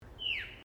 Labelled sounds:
Veery (Catharus fuscescens)
- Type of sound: alarm call, call
- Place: New York (near Millbrook), Dutchess County, New York, United States
- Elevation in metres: 160
- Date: 2013-06-20 20:00